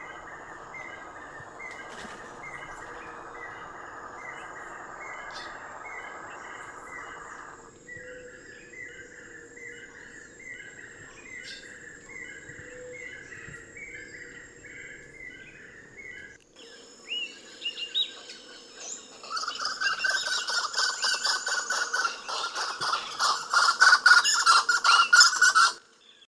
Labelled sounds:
Greater Ani (Crotophaga major)
- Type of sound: call